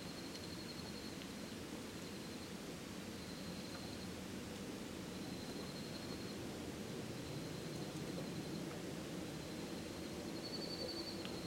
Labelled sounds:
Bronze-winged Courser (Rhinoptilus chalcopterus)
- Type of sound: call